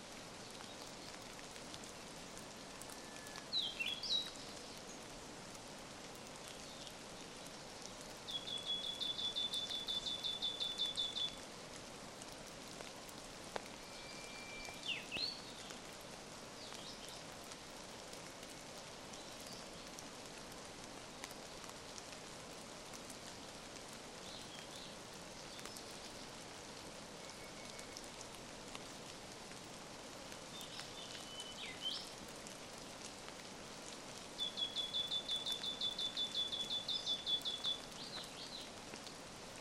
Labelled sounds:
Green-backed Tit (Parus monticolus)
- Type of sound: song